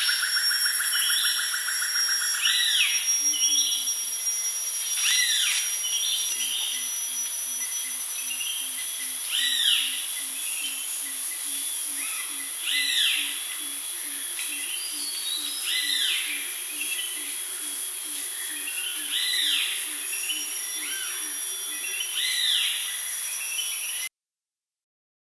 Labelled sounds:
Banded Broadbill (Eurylaimus javanicus)